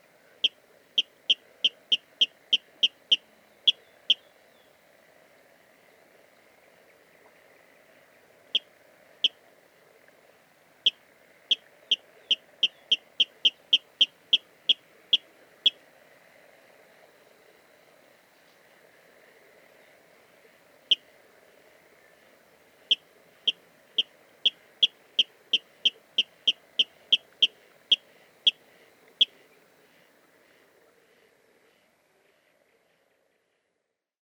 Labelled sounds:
Water Rail (Rallus aquaticus)
- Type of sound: call